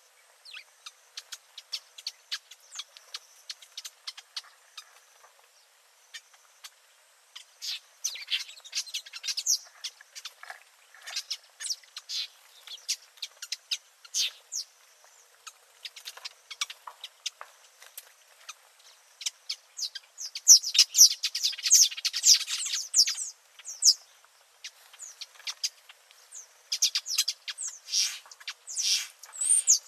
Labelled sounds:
Black-headed Weaver (Ploceus melanocephalus)